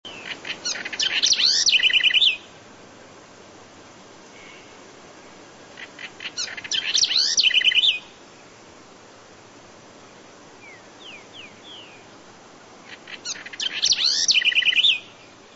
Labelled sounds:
House Wren (Troglodytes aedon)
- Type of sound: song
- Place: Hotel do Ype, Itatiaia National Park, Brazil
- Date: 1997-09-10